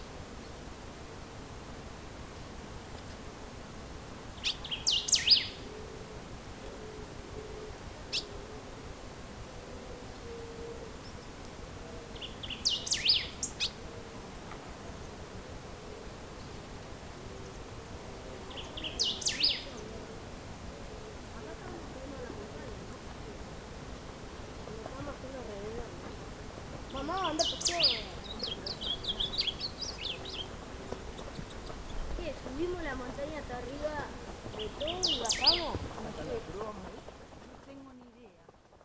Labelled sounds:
Golden-billed Saltator (Saltator aurantiirostris)
- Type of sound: song